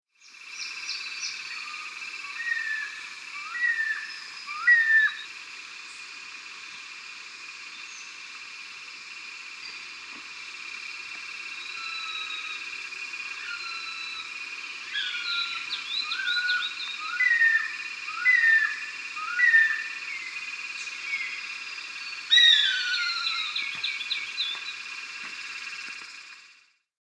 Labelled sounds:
Grey Hawk (Buteo plagiatus)
- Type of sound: call, long call
- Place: Carara NP area, Puntarenas, Costa Rica
- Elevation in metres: 10
- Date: 2010-03-23 09:15